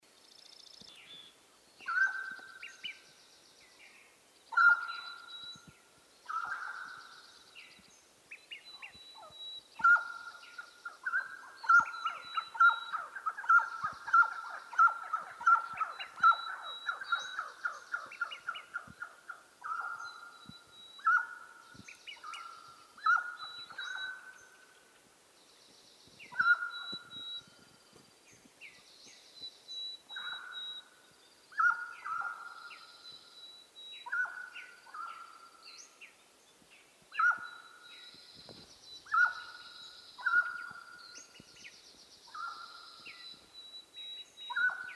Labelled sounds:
Mountain Quail (Oreortyx pictus)
- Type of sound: call, song
- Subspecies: confinis
- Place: La Corona Arriba, Sierra San Pedro Martir, Baja California, Mexico
- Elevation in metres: 2400
- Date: 2006-05-11
- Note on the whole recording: song with excited interactions amongst several+ birds